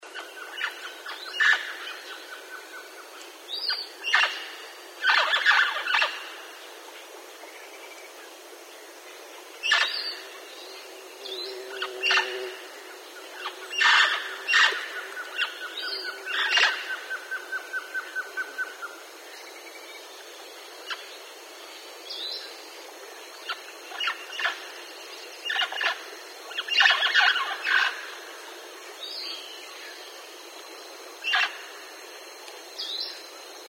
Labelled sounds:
Kawall's Amazon (Amazona kawalli)
- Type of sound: flight call
- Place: Fazenda Natureza, Nova Bandeirantes - MT, Brazil
- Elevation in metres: 170
- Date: 2008-08-07 6:42
- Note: Calls from a pair in flight over the rio Juruena